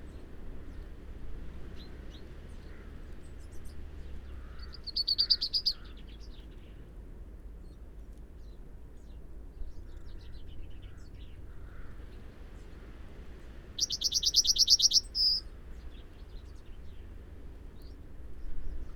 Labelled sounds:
Yellowhammer (Emberiza citrinella)
- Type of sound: song